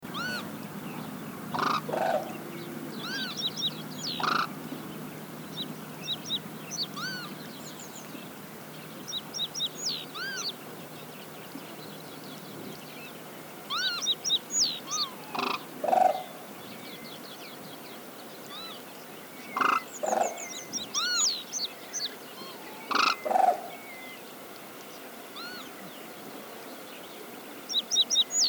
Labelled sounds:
White-naped Crane (Antigone vipio)
- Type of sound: call
- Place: Bayan Nuur, Mongolia
- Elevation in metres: 950
- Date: 2017-06-03 14:34
- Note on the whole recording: Same pair as XC413744